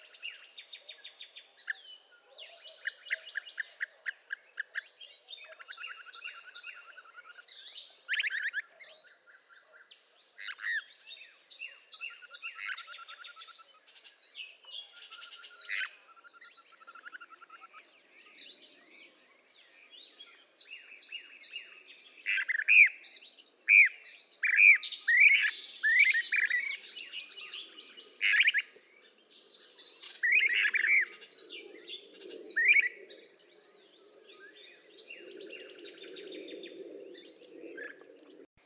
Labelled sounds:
Brown-crested Flycatcher (Myiarchus tyrannulus)
- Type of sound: call